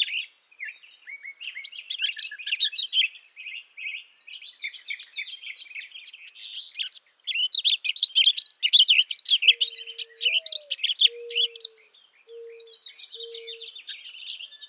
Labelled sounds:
Warbling Vireo (Vireo gilvus)
- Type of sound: song